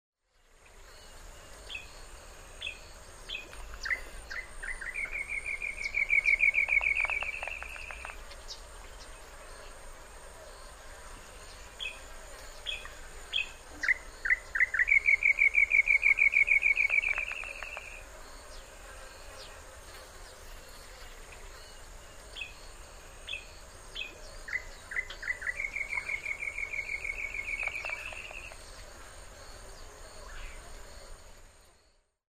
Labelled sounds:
White-winged Swamp Warbler (Bradypterus carpalis)